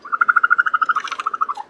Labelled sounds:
Common Ostrich (Struthio camelus)
- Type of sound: call
- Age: juvenile
- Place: Valley Mills, Bosque County, Texas, United States
- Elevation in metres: 200
- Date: 2020-07-01 15:30